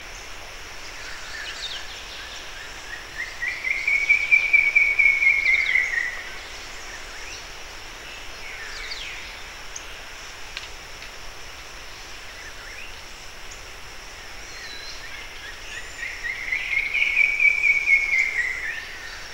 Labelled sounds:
Cocoa Woodcreeper (Xiphorhynchus susurrans)
- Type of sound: song
- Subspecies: nana
- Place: Canoabo area, Carabobo 200 -, Venezuela
- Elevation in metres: 300
- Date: 2003-07-25 17:45